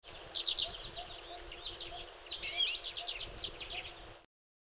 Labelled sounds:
Common Redpoll (Acanthis flammea)
- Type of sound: call, flight call
- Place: Gmina Lipowiec Kościelny, mławski, mazowieckie, Poland
- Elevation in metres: 160
- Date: 2014-02-06 10:30